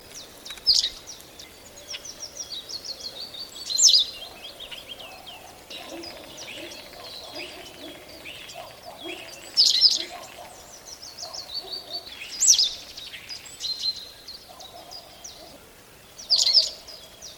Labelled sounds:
White Wagtail (Motacilla alba)
- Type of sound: call
- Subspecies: alba
- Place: Kuligow, Mazowieckie region, Poland
- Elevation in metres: 60
- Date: 2011-04-24
- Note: calls of a male, probably with function of replacement song